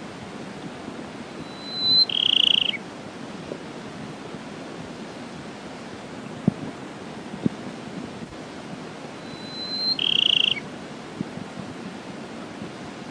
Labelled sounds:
African Rock Pipit (Anthus crenatus)
- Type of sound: song